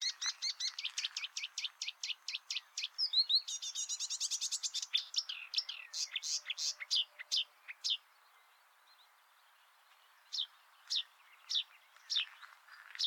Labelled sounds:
Marsh Warbler (Acrocephalus palustris)
- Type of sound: song
- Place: Reusspitz, Huenenberg ZG, Switzerland
- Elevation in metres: 388
- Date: 2010-05-28 07:45